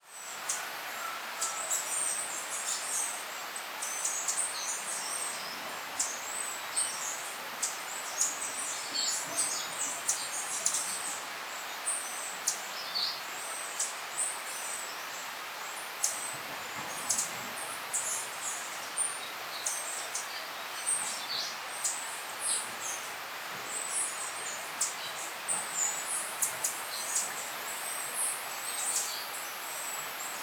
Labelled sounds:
Ashy-throated Bush Tanager (Chlorospingus canigularis)
- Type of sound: call
- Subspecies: conspicillatus
- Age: adult
- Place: Otongachi Reserve, Ecuador
- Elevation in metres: 850
- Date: 2023-07-12 12:30
- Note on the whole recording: Flock of Warblers and Tanagers. Seen and photographed. Tip calls